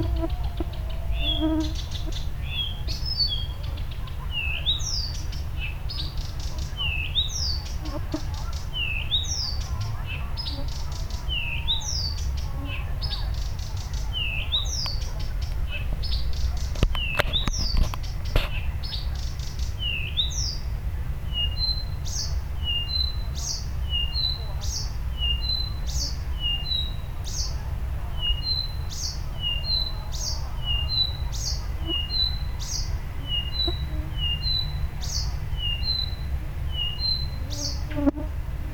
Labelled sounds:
Blyth's Reed Warbler (Acrocephalus dumetorum)
- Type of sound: song